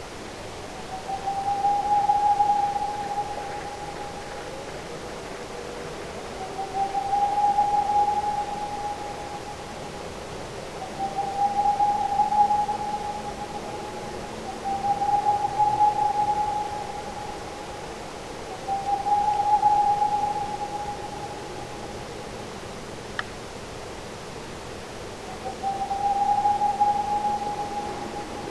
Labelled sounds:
Boreal Owl (Aegolius funereus)
- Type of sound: song